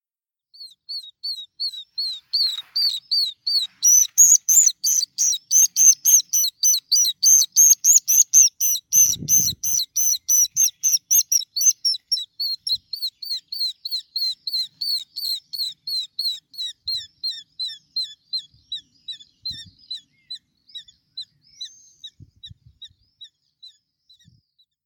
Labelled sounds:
Common Swift (Apus apus)
- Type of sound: alarm call
- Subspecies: apus
- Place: Boerderij Meijendel eo, Meijendel, Wassenaar, ZH, Netherlands
- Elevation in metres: 0
- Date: 2018-06-16 09:00
- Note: Alarm calls of a bird trapped for a ringing project. Recorded with my Samsung A3. Fade in/ out used, noise and volume slightly reduced